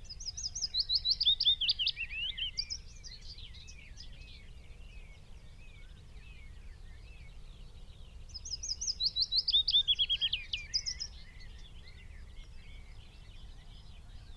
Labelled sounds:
Willow Warbler (Phylloscopus trochilus)
- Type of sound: song